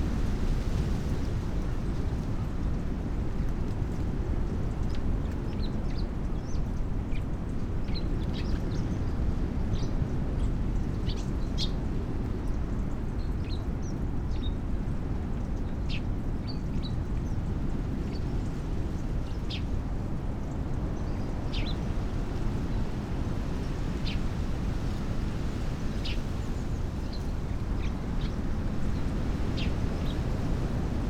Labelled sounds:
Eurasian Tree Sparrow (Passer montanus)